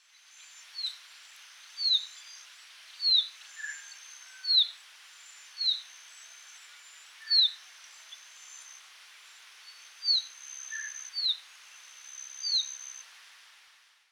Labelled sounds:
Grey Bush Chat (Saxicola ferreus)
- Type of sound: call
- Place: Phou Sam Soum (NE slope), Xiangkhouang, Laos
- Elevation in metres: 1900
- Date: 2023-04-23 15:00